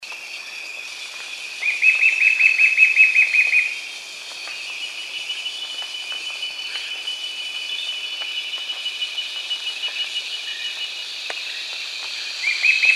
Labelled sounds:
East Amazonian Fire-eye (Pyriglena leuconota)
- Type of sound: call, song
- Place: Estação Ecológica de Murici, Murici, Alagoas, Brazil
- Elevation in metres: 580
- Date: 2007-04-17 5:35